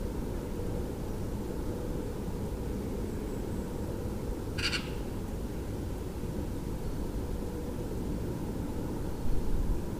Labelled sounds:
Eurasian Magpie (Pica pica)
- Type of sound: call
- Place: Roosendaal, Roosendaal, Noord-Brabant, Netherlands
- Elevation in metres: 10
- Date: 2020-10-01 19:03